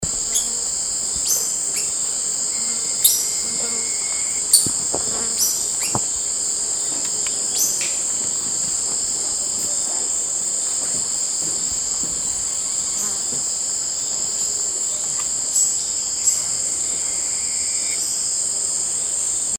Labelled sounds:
Yellow-olive Flatbill (Tolmomyias sulphurescens)
- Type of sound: call
- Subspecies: insignis
- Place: Sacha Lodge, Sucumbios, Ecuador
- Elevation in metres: 240
- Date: 2015-02-20 11:00